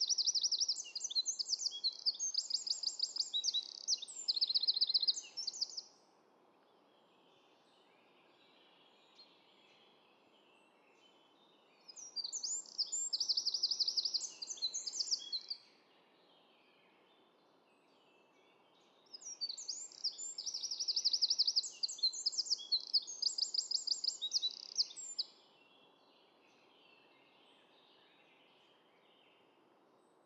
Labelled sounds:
Eurasian Wren (Troglodytes troglodytes)
- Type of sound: song